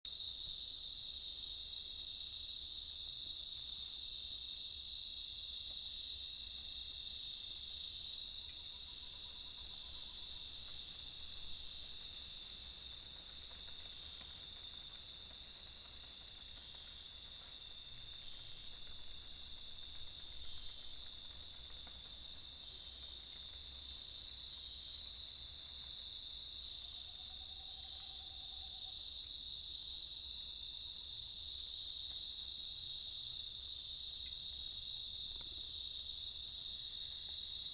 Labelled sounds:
'Santa Marta' Screech-Owl (Megascops sp)
- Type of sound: song
- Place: El Dorado Lodge, Santa Marta, Magdalena, Colombia
- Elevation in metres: 1900
- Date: 2016-04-04 20:00
- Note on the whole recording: Two birds singing, just below the lodge on the trail going downhill from the cabins; one the same as in XC316449